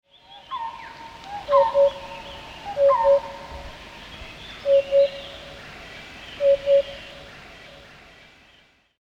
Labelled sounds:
Eurasian Hoopoe (Upupa epops)
- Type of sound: song
- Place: Tmat Boey, Preah Vihear Province, Cambodia
- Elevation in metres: 100